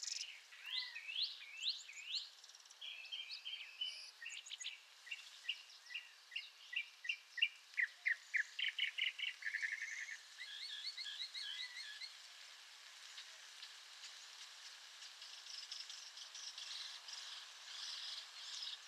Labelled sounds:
Curve-billed Thrasher (Toxostoma curvirostre)